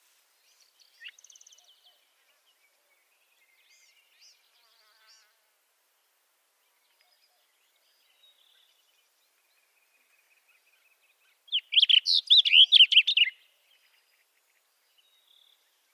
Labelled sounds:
Blue Grosbeak (Passerina caerulea)
- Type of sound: song